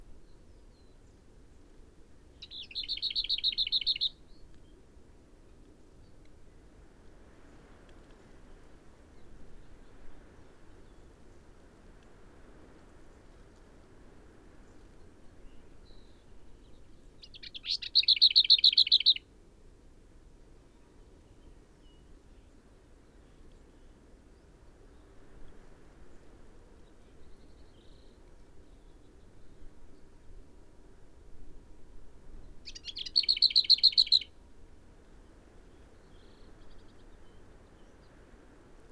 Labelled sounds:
Lesser Whitethroat (Curruca curruca)
- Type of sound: song
- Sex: male
- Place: Ryedale District (near Helperthorpe), North Yorkshire, England, United Kingdom
- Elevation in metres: 80
- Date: 2014-04-14 06:20